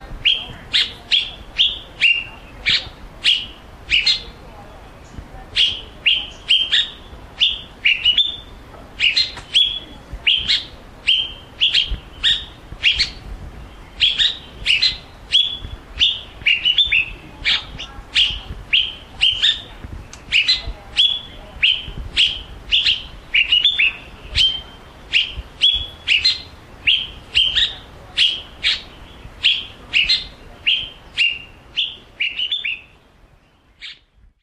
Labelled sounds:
Chestnut Bulbul (Hemixos castanonotus)
- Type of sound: song
- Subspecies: canipennis
- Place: Fuzhou Forest Park, Fuzhou, Fujian Province, China
- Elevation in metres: 200
- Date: 2011-12-26